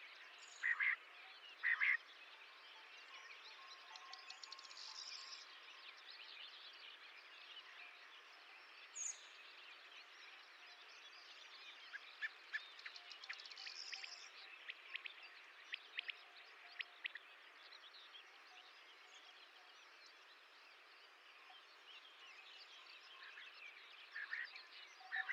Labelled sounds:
Common Quail (Coturnix coturnix)
- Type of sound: song